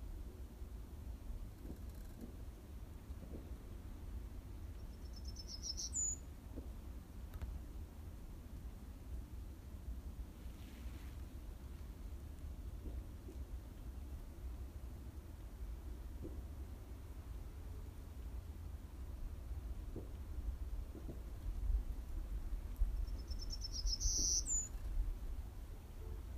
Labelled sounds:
Golden-cheeked Warbler (Setophaga chrysoparia)